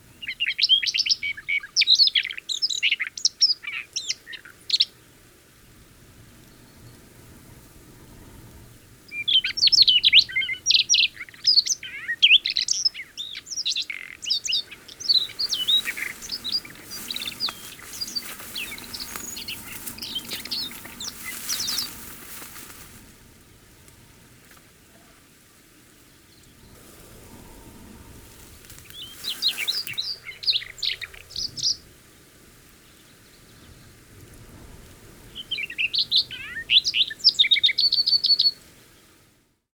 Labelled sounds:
Siberian Rubythroat (Calliope calliope)
- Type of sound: song